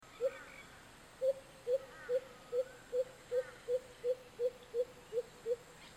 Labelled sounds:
Pheasant Coucal (Centropus phasianinus)
- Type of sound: call
- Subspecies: phasianinus
- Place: Mudgeeraba, Queensland, Australia
- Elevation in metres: 10
- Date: 2014-12-24 07:00